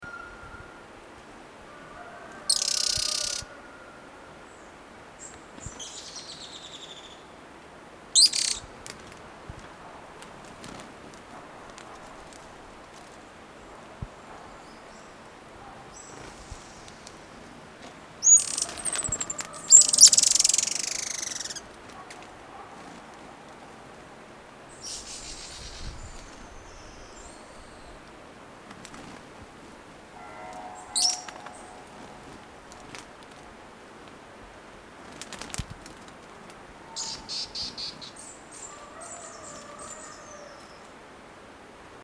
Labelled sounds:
Juan Fernandez Firecrown (Sephanoides fernandensis)
- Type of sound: call
- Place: Juan Fernández, Valparaiso, Región de Valparaíso, Chile
- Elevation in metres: 460
- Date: 2016-11-20 10:30